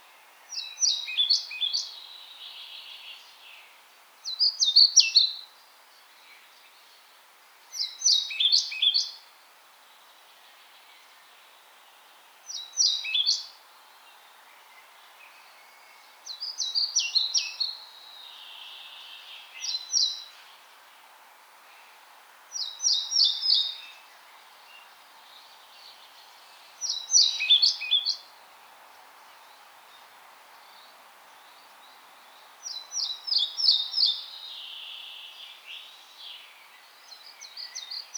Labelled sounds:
European Pied Flycatcher (Ficedula hypoleuca)
- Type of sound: song